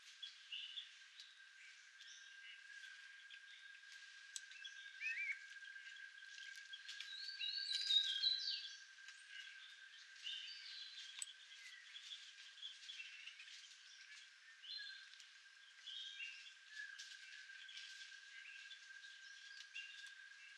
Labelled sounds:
Fan-tailed Warbler (Basileuterus lachrymosus)
- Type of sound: song